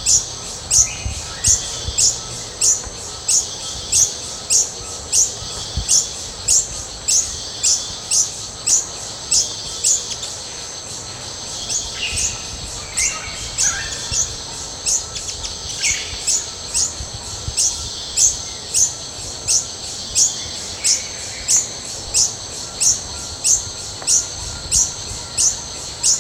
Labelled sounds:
Long-billed Hermit (Phaethornis longirostris)
- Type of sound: song